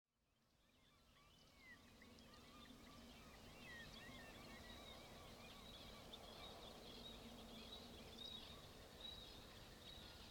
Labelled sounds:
Common Gull (Larus canus)
- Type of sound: call, song
- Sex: female, male
- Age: adult
- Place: Robertsfors Ö, Robertsfors Municipality, Västerbottens län, Sweden
- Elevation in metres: 0
- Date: 2022-07-11 20:00